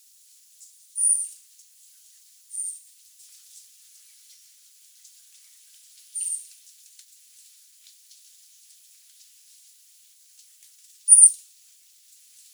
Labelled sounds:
Taita Thrush (Turdus helleri)
- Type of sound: call
- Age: adult
- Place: Taita Hills, Ngangao Forest, Kenya
- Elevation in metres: 1800
- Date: 2023-11-12 09:23
- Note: Typical contact calls while foraging, according to guide 'Ndaniel'. Bird perched (at ca. 4 m height) on a moss-covered, slighty sloping branch, along the hiking trail, near a small stream through the relatively densely vegetated cloud forest. The last call note on this rec. at 0:11 was at its fly-off from that branch. Highpass filter (at ca. 2500 Hz, especially to skip the background sounds from the stream and a singing Tambourine Dove) and noise reduction (at ca. 10500 Hz - 3 dB) (point location indicative)